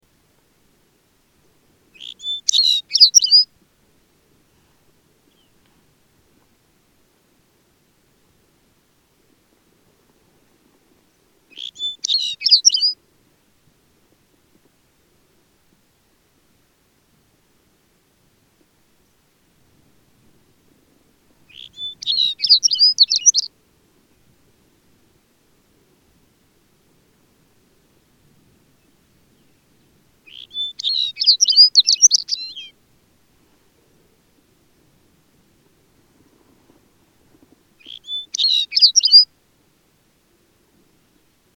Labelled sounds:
Lapland Longspur (Calcarius lapponicus)
- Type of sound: song
- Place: Tavvavuoma, Lappland, Sweden
- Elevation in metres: 547
- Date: 2010-06-21 07:15